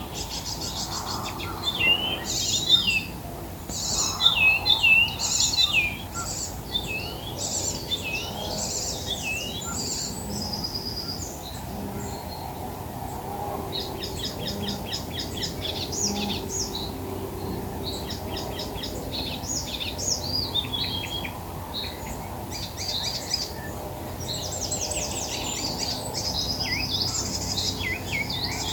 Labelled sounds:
Icterine Warbler (Hippolais icterina)
- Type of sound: song